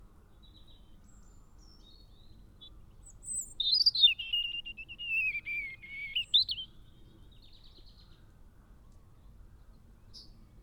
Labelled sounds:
European Robin (Erithacus rubecula)
- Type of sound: song
- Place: Ryedale District (near West Heslerton), North Yorkshire, England, United Kingdom
- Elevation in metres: 170
- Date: 2016-04-12 08:44